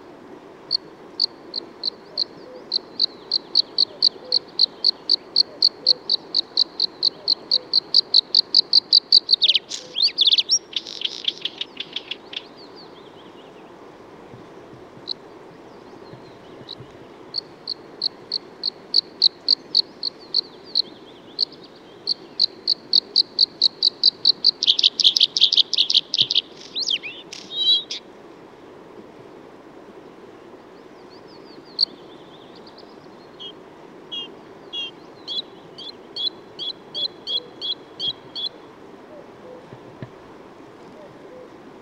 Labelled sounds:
Bluethroat (Luscinia svecica)
- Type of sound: song